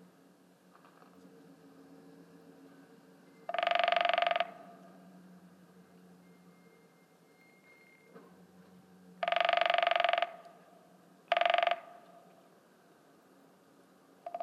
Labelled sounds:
Arizona Woodpecker (Leuconotopicus arizonae)
- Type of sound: drumming